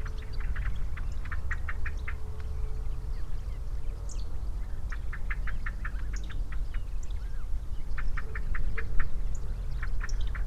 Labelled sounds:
Common Blackbird (Turdus merula)